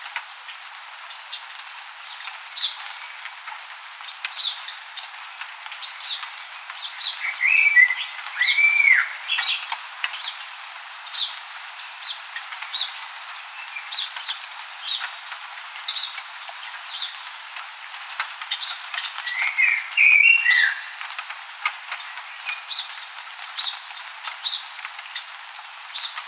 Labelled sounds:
Common Blackbird (Turdus merula)
- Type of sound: song